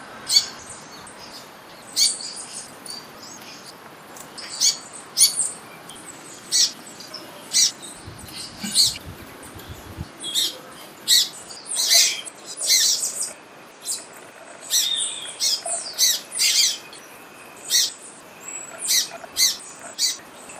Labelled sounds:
Red-legged Honeycreeper (Cyanerpes cyaneus)
- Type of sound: song
- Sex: male
- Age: adult
- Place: Aracruz, Espirito Santo, Brazil
- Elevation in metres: 60
- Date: 2019-09-17 10:20